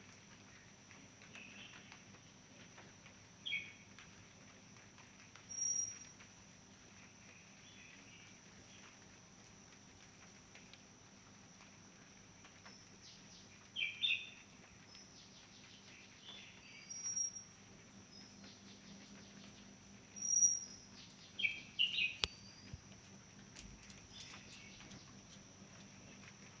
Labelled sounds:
Malabar Whistling Thrush (Myophonus horsfieldii)